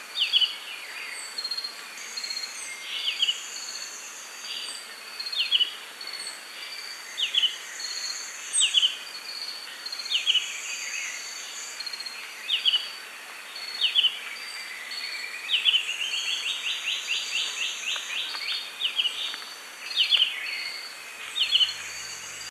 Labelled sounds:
Guianan Tyrannulet (Zimmerius acer)
- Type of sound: song